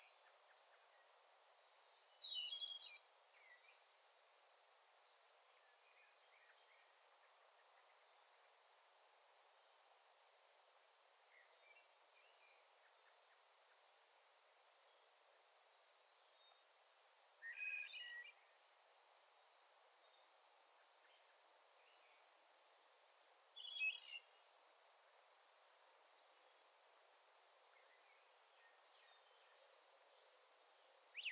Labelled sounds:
Ruddy-capped Nightingale-Thrush (Catharus frantzii)
- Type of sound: song
- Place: Mexico Las Minas road, near Xalapa, Veracruz, Mexico
- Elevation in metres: 2323
- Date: 2010-06-22 19:23